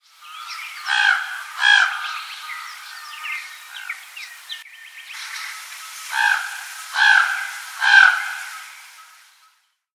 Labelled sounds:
White-necked Raven (Corvus albicollis)
- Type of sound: call
- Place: Assegaai Trails, Grahamstown, Western District, Eastern Cape, South Africa
- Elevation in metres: 260
- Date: 2016-11-01 08:41
- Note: Two short sequences of a bird flying alongside a large cliff